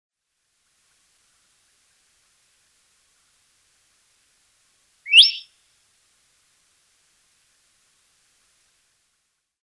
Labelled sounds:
Andean Tinamou (Nothoprocta pentlandii)
- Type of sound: song
- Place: Villa General Belgrano, Valle de Calamuchita, Cordoba, Argentina
- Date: 2009-09-20